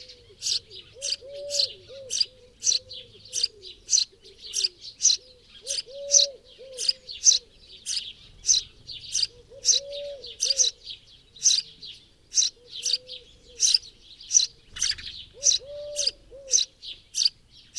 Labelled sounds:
Eurasian Tree Sparrow (Passer montanus)
- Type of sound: call